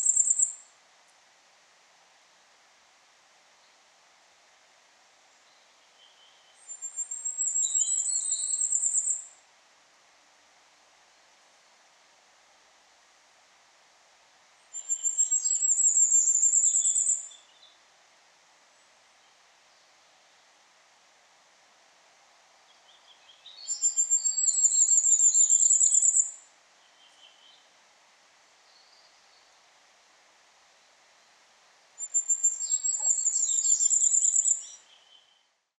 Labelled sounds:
Common Firecrest (Regulus ignicapilla)
- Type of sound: song